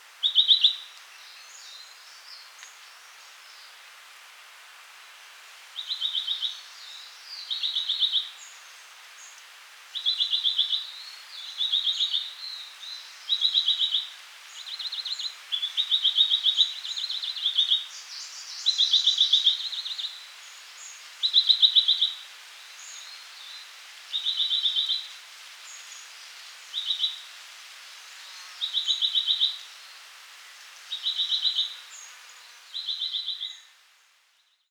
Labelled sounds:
Green Shrike-babbler (Pteruthius xanthochlorus)
- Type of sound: song